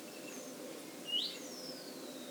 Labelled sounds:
Willow Warbler (Phylloscopus trochilus)
- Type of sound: call
- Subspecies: trochilus
- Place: Knott End-on-Sea, Fylde, Lancashire, England, United Kingdom
- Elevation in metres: 0
- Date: 2020-04-20 06:17